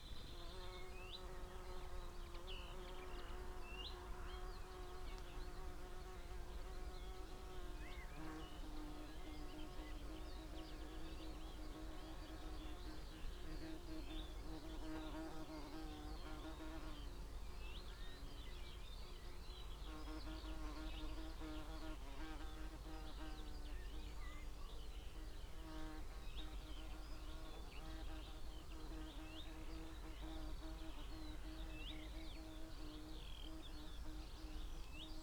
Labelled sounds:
Willow Warbler (Phylloscopus trochilus)
- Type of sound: begging call, call, song
- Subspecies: trochilus
- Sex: female, male
- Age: adult
- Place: Ryedale District, (near Weaverthorpe), North Yorkshire, England, United Kingdom
- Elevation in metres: 130
- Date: 2023-06-05 05:30
- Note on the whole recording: Willow warbler nest soundscape ... unattended time edited extended recording ... background noise ... male song and call ... female call